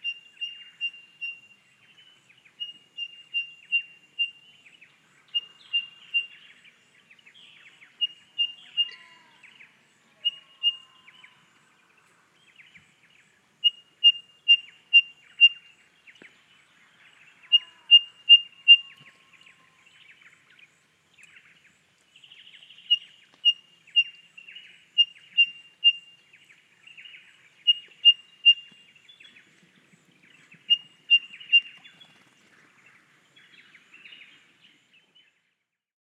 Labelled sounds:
Eastern Yellow Robin (Eopsaltria australis)
- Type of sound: song